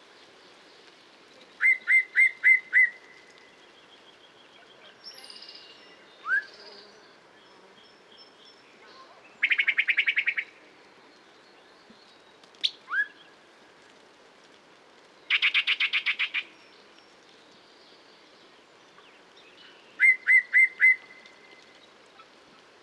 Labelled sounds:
Yellow-breasted Chat (Icteria virens)
- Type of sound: song